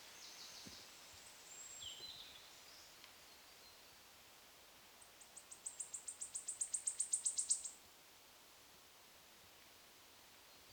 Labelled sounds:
Wood Warbler (Phylloscopus sibilatrix)
- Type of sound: song